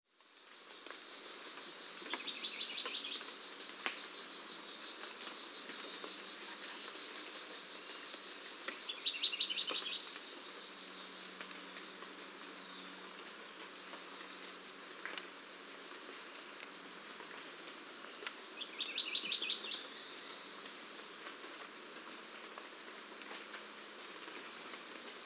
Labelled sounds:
Wedge-billed Woodcreeper (Glyphorynchus spirurus)
- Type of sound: call
- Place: La Selva, Sarapiqui, Heredia, Costa Rica
- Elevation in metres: 70
- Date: 1997-11-29 09:00